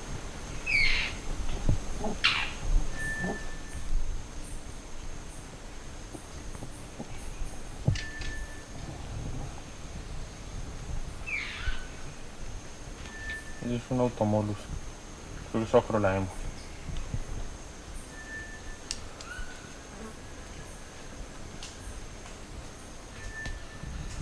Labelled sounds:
Buff-throated Foliage-gleaner (Automolus ochrolaemus)